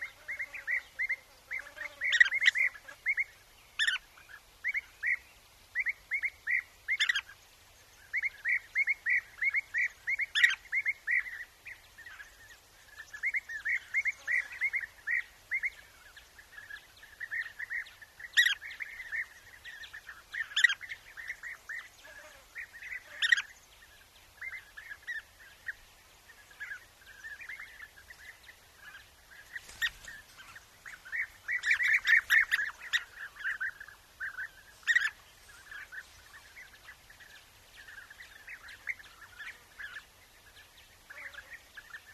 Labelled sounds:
European Bee-eater (Merops apiaster)